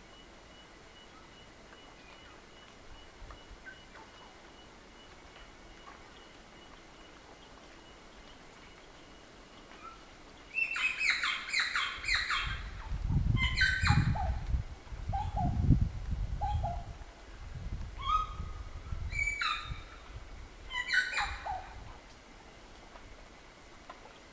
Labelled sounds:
Belford's Melidectes (Melidectes belfordi)
- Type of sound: call